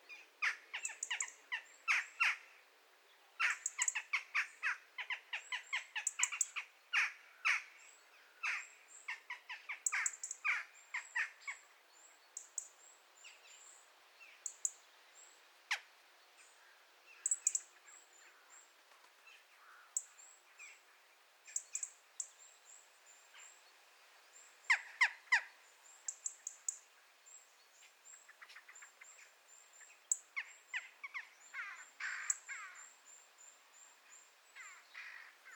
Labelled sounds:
Western Jackdaw (Coloeus monedula)
- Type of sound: call, flight call
- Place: Underhill Farm, Peak National Park, Staffordshire, England, United Kingdom
- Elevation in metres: 340
- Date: 2017-10-10 09:30